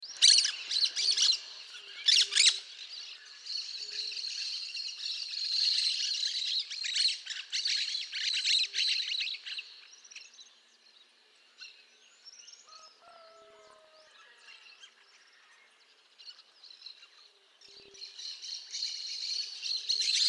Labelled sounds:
Cliff Parakeet (Myiopsitta luchsi)
- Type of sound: call
- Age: adult
- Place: Reserva Paraba Frente Roja (Armonia), Departamento de Cochabamba, Bolivia
- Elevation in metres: 1500
- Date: 2021-11-20 05:50
- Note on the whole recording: five groups totaling over 50 birds in flight, stopping to feed briefly and then continuing on their way; shortened at 1:26, three more in flight; 1:34, more in flight at close range; 1:47, another three taking off, nervous about me